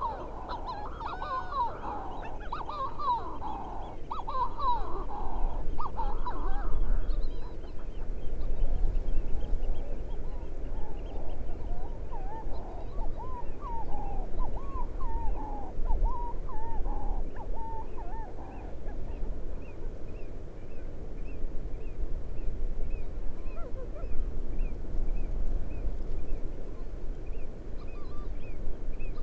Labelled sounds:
Manx Shearwater (Puffinus puffinus)